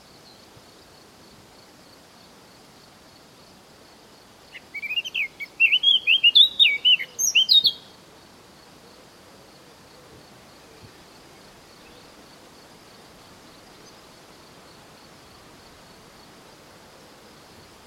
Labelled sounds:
Eurasian Blackcap (Sylvia atricapilla)
- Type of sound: song